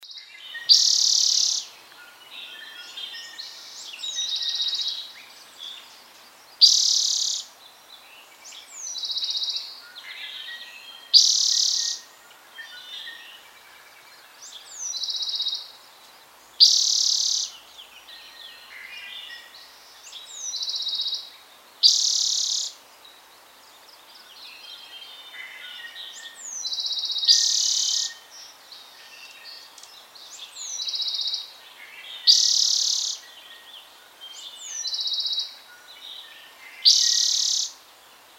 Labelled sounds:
Spotted Towhee (Pipilo maculatus)
- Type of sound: song
- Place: Oaks Bottom NWR, Portland, Multnomah County, Oregon, United States
- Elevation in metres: 0
- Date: 2018-04-25 13:40